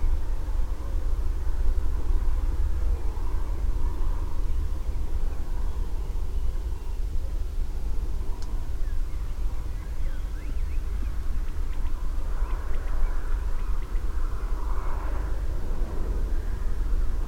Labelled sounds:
Common Quail (Coturnix coturnix)
- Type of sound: call